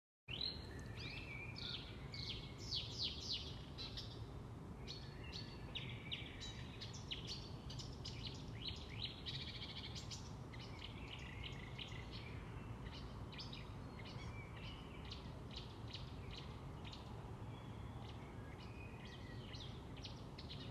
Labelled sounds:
Marsh Warbler (Acrocephalus palustris)
- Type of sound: song
- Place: Uppsala, Uppsala, Uppsala län, Sweden
- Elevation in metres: 10
- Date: 2020-06-25 02:00
- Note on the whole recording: Bird heard (and seen very briefly in poor lighting) singing from a tree in a courtyard of an apartement complex. Recordning not altered in any way